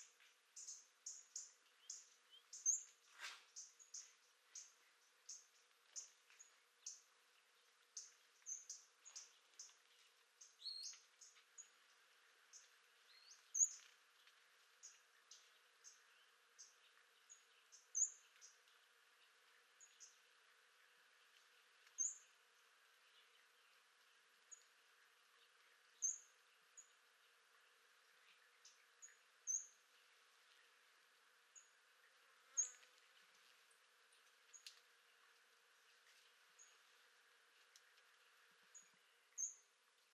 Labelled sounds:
Pacific-slope Flycatcher (Empidonax difficilis)
- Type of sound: call